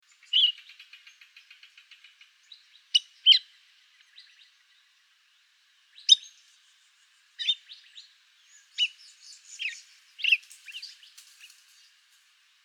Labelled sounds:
Black-headed Grosbeak (Pheucticus melanocephalus)
- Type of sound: call, subsong
- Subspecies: melanocephalus
- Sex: male
- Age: juvenile
- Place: Portal, Arizona, United States
- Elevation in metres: 1400
- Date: 2022-08-16 09:09
- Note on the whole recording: subsong and subcalling, from about 7 m up in a tree on an interior perch, taking off at the end; I believe a hatch-year bird